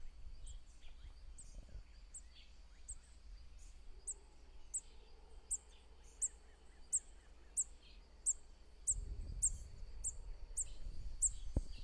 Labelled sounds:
Common Bush Tanager (Chlorospingus flavopectus)
- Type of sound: dawn song
- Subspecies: phaeocephalus
- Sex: male
- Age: adult
- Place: Moromoro (Cab. en el Vado) (near Moromoro), Piñas, El Oro, Ecuador
- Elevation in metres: 950
- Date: 2017-02-25 06:00